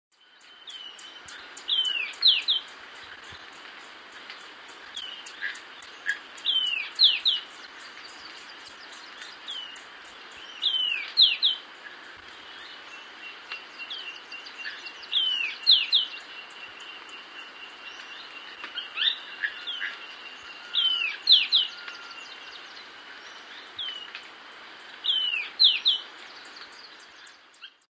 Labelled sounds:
Golden-faced Tyrannulet (Zimmerius chrysops)
- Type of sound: duet
- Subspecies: chrysops
- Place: Carchi: Chilma Alto, Ecuador
- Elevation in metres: 1920
- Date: 2002-02-06 06:10